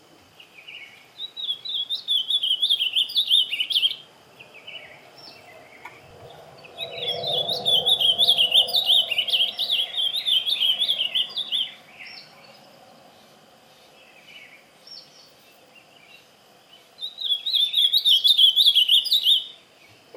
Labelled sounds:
Ultramarine Grosbeak (Cyanoloxia brissonii)
- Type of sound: song
- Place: Parque Estadual Altamiro de Moura Pacheco, Goianápolis, Goiás, Brazil
- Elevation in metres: 800
- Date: 2022-11-05 8:41